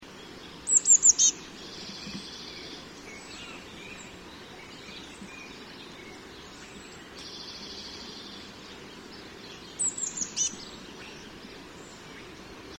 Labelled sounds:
Eurasian Blue Tit (Cyanistes caeruleus)
- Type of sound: call
- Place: Igualada, Anoia, Catalunya, Spain
- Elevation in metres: 320
- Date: 2021-02-05 09:30